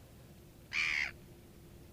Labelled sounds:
Black-headed Gull (Chroicocephalus ridibundus)
- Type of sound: call
- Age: adult
- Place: Benschop, Oudewater, Utrecht, Netherlands
- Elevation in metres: 0
- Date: 2020-06-23 20:45